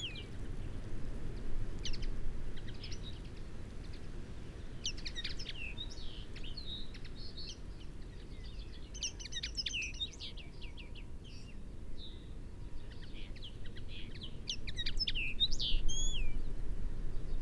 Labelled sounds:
Common Linnet (Linaria cannabina)